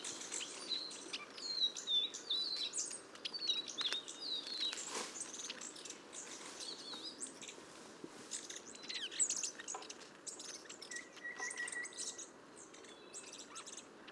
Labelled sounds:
Taiwan Vivid Niltava (Niltava vivida)
- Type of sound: call
- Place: Zhongzhiguan Trail, Taiwan
- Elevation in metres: 2300
- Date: 2021-03-19 12:00
- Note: Saw both male and female